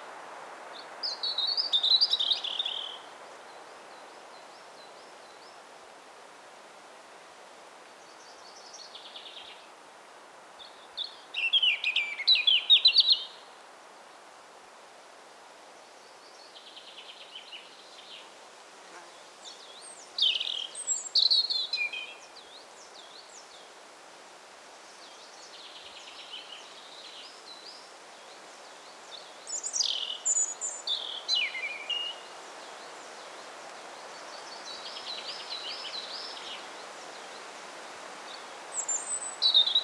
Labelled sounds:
European Robin (Erithacus rubecula)
- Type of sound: song